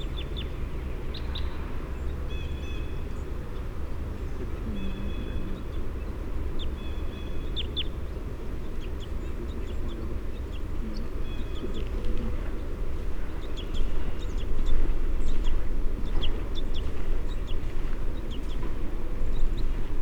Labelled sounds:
Red Crossbill (Loxia curvirostra)
- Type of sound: call